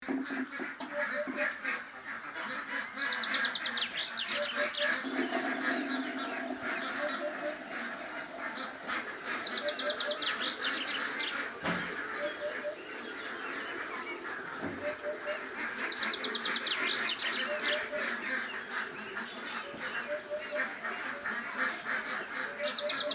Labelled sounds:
Eurasian Hoopoe (Upupa epops)
- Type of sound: song
- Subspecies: epops
- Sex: male
- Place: Toky, Pidvolochys'kyi district, Ternopil's'ka oblast, Ukraine
- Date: 2017-06-22 05:52